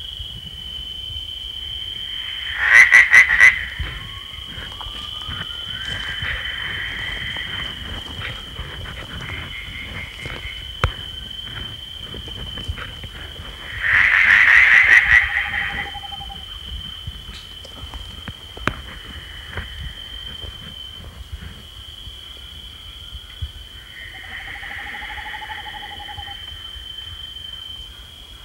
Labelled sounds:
'Santa Marta' Screech-Owl (Megascops sp)
- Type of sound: song